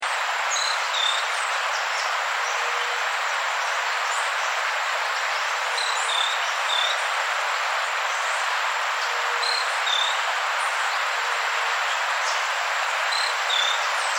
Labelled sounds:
Short-tailed Pygmy Tyrant (Myiornis ecaudatus)
- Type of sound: call
- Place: Serranía Pilón, Pilón Lajas Biosphere Reserve, Beni, Bolivia
- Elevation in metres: 350
- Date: 1998-02-04 9:23
- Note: At 450 m. LNS #87809